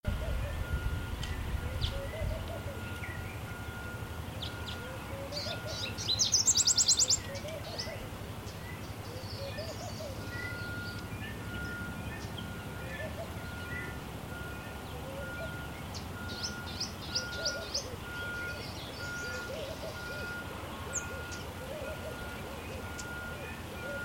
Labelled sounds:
White-bellied Sunbird (Cinnyris talatala)
- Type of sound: song
- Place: Rustenburg, Bojanala, North West, South Africa
- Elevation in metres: 1100
- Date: 2015-09-18 15:30
- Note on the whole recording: Male White-bellied Sunbird seen calling from a large flowering Bauhinia tree in a garden